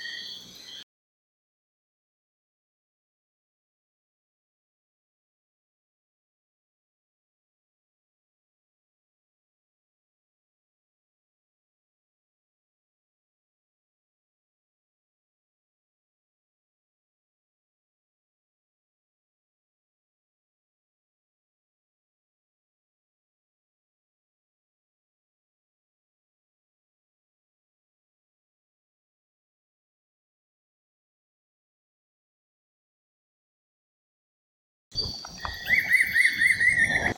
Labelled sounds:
Amazonian Barred Woodcreeper (Dendrocolaptes certhia)
- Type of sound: dawn song